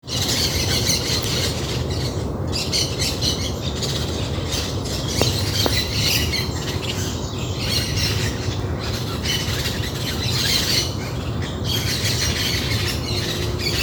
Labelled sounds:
Yellow-chevroned Parakeet (Brotogeris chiriri)
- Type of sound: song
- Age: adult
- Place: Brasília DF., Brazil
- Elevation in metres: 1000
- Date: 2022-03-31 08:30